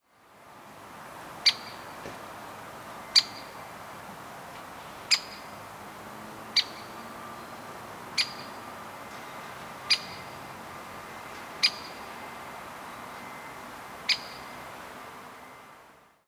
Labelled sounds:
Great Spotted Woodpecker (Dendrocopos major)
- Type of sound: call
- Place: Tychy, Tychy, śląskie, Poland
- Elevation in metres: 260
- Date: 2019-11-19 12:35
- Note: Recorded in the city, high pass filter 1500 Hz 6 dB, ZOOM H1n